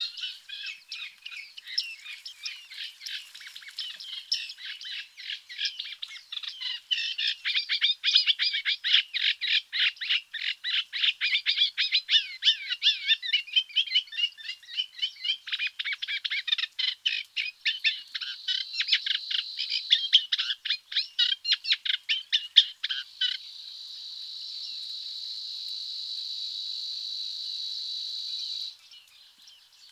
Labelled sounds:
Eurasian Reed Warbler (Acrocephalus scirpaceus)
- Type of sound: song
- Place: Saint-Vigor-d'Ymonville, Seine-Maritime, Normandie, France
- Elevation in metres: 0
- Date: 2019-05-01 12:30
- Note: Recorded with Tascam DR05 and parabole Wildtroncis. PK20